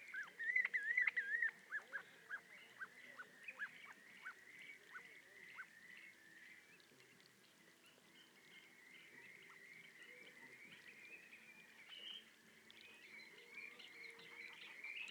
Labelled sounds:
Common Ringed Plover (Charadrius hiaticula)